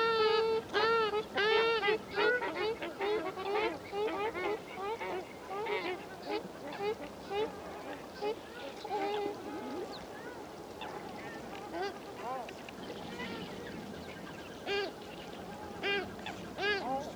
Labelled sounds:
Bar-headed Goose (Anser indicus)
- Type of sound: nocturnal flight call
- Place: Ögiy, Ulziit, Arkhangai, Mongolia
- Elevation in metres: 1300
- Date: 2022-09-09 06:00